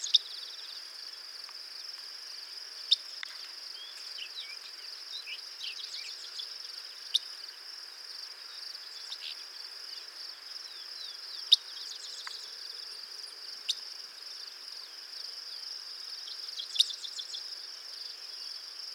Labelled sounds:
Dickcissel (Spiza americana)